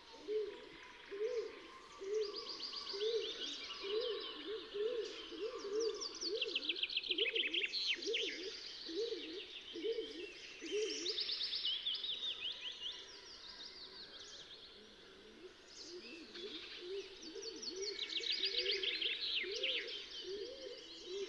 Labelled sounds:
Stock Dove (Columba oenas)
- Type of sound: song